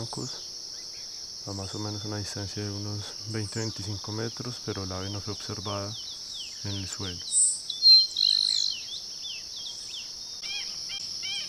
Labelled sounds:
Grassland Sparrow (Ammodramus humeralis)
- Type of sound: song